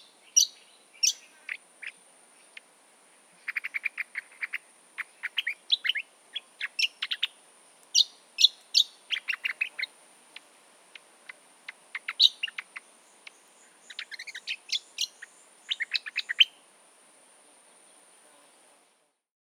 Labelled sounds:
Brown Honeyeater (Lichmera indistincta)
- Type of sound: song